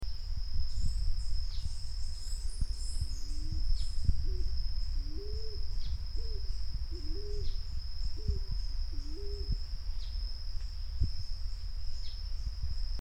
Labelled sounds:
Scaled Pigeon (Patagioenas speciosa)
- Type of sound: song
- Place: Sierra Nevada de Santa Marta, Magdalena, Colombia
- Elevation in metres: 1000
- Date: 2008-02-01 17:45